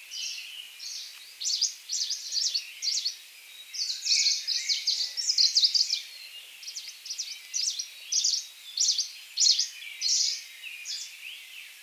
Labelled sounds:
Green Warbler (Phylloscopus nitidus)